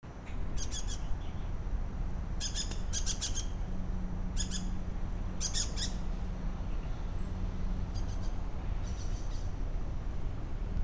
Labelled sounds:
Dusky Thrush (Turdus eunomus)
- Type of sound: call
- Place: Jinshan Youth Activity Center, Jinshan District, New Taipei City, Taiwan
- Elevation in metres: 20
- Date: 2022-01-10 11:54